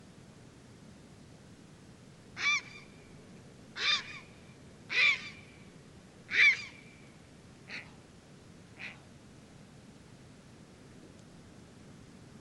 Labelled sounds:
Grey Heron (Ardea cinerea)
- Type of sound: nocturnal flight call
- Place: Ballyvoge, Cork, County Cork, Ireland
- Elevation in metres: 50
- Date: 2022-05-23 02:00